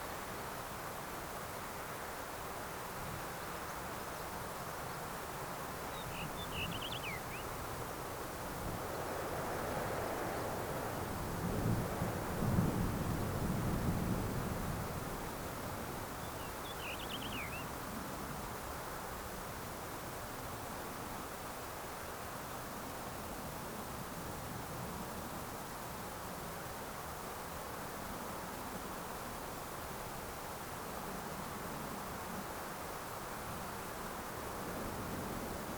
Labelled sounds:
Common Rock Thrush (Monticola saxatilis)
- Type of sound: song